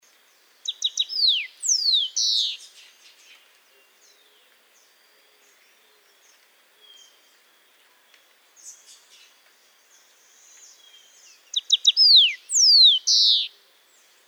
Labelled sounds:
Rufous-collared Sparrow (Zonotrichia capensis)
- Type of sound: song
- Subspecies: costaricensis
- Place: SFF Otun-Quimbaya, Pereira, Risaralda, C Andes, Colombia
- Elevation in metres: 1875
- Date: 2012-04-24 17:28
- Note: In grounds of lodge